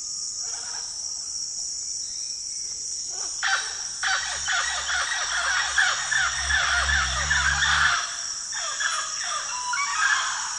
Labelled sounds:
Southern Mealy Amazon (Amazona farinosa)